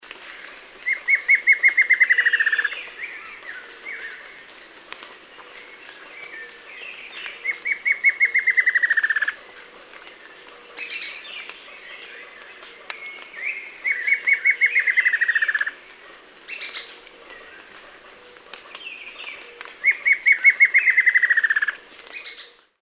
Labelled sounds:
Plain Antvireo (Dysithamnus mentalis)
- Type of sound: song
- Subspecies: emiliae
- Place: Jaqueira Private Reserve, State of Pernambuco, Brazil
- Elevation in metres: 700
- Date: 2004-03-24 05:52